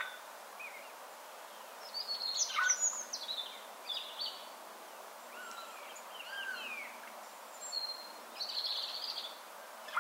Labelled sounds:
Eurasian Jay (Garrulus glandarius)
- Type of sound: song